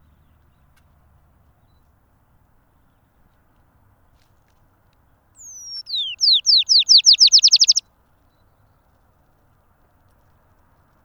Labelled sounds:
Black-chinned Sparrow (Spizella atrogularis)
- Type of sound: song